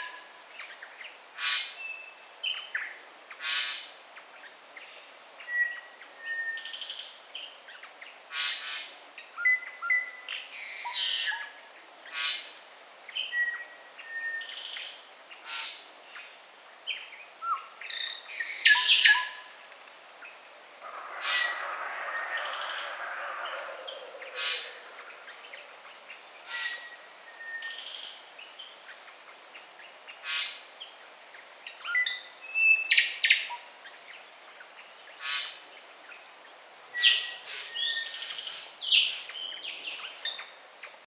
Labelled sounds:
Hair-crested Drongo (Dicrurus hottentottus)
- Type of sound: song